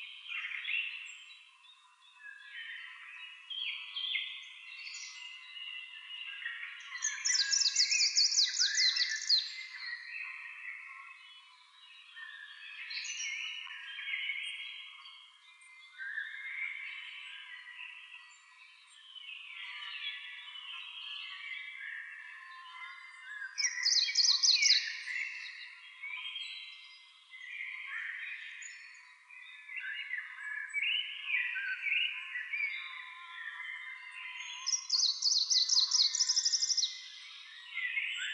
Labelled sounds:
Greenish Warbler (Phylloscopus trochiloides)
- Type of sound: song